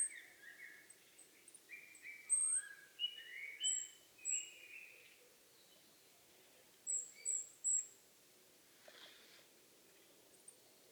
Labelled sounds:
Goldcrest (Regulus regulus)
- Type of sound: call